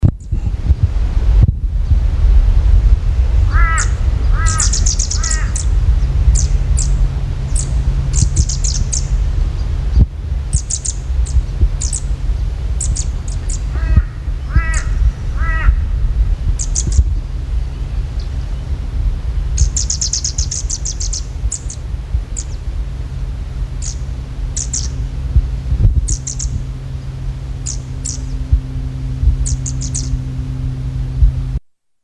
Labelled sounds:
Superb Fairywren (Malurus cyaneus)
- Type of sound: call, song
- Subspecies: cyanochlamys
- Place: Coominglah Forest, North Burnett Regional, Queensland, Australia
- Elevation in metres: 500
- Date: 1998-04-22 09:00